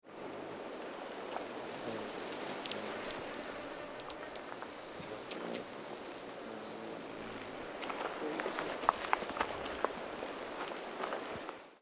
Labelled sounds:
Bahama Woodstar (Nesophlox evelynae)
- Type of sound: pair interacion in flight
- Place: Eleuthera Island, Bahamas
- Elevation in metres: 50
- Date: 2010-02-04